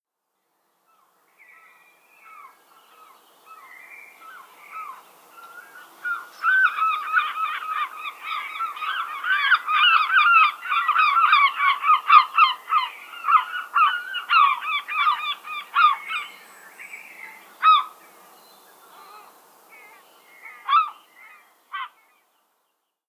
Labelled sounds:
Lesser Black-backed Gull (Larus fuscus)
- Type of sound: call, nocturnal flight call
- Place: Ida Gerhard, Netherlands
- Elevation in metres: 10
- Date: 2022-03-12 06:25